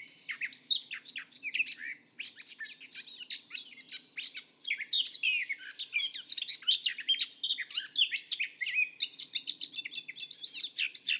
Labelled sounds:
Eurasian Blackcap (Sylvia atricapilla)